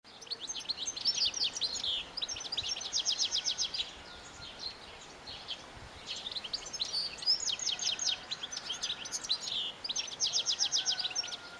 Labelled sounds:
European Goldfinch (Carduelis carduelis)
- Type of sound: song
- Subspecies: carduelis
- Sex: male
- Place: Toky, Pidvolochys'kyi district, Ternopil's'ka oblast, Ukraine
- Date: 2015-06-27